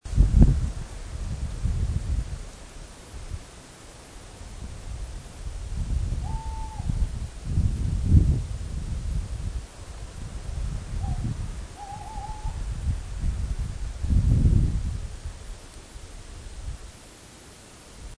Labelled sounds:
Tawny Owl (Strix aluco)
- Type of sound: song
- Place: Blebocraigs, Fife, Scotland, United Kingdom
- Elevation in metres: 130
- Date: 2022-03-16 00:28